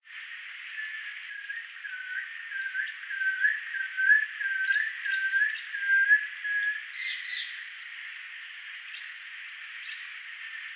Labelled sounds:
Uniform Crake (Amaurolimnas concolor)
- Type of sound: song
- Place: Manu Amazonia Lodge, Cuzco, Peru
- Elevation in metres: 200
- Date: 2009-07-21 15:00
- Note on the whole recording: ID certainty 100%. (Archiv. tape 542 side A track 112 seq. A)